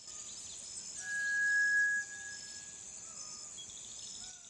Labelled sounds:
Cinereous Tinamou (Crypturellus cinereus)
- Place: Roura, Arrondissement of Cayenne, French Guiana
- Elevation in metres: 300
- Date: 2022-11-09
- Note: Part of the complete sequence which is the repetition of the same display call. +12dB